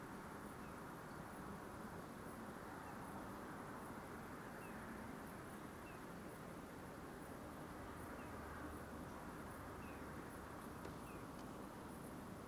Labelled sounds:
Eurasian Dotterel (Charadrius morinellus)
- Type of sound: nocturnal flight call
- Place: Arrondissement de Saint-Brieuc (near Saint-Brieuc), Côtes-d'Armor, Bretagne, France
- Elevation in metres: 100
- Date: 2023-08-17 22:30